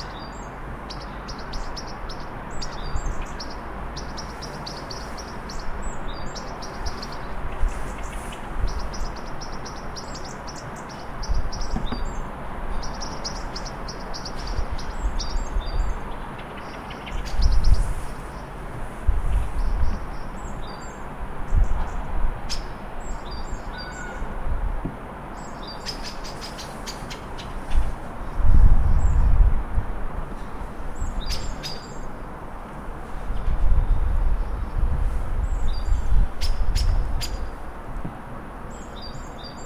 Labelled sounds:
Black-throated Thrush (Turdus atrogularis)
- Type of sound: call